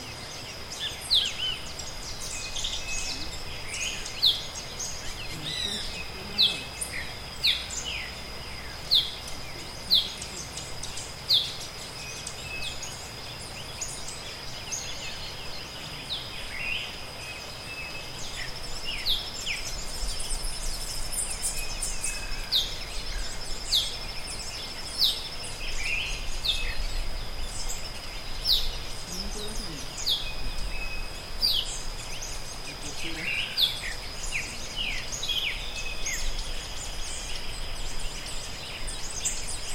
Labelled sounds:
Slaty-headed Tody-Flycatcher (Poecilotriccus sylvia)
- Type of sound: call, song
- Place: Guaduas, Cundinamarca, Colombia
- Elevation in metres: 1200
- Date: 2017-02-12 06:00